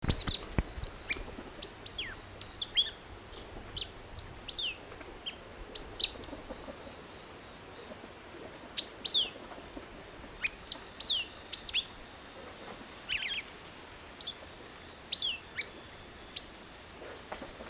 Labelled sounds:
White-lored Euphonia (Euphonia chrysopasta)
- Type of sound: song
- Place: Rio Branco, Rio Branco, Acre, Brazil
- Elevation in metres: 160
- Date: 2014-07-05 10:25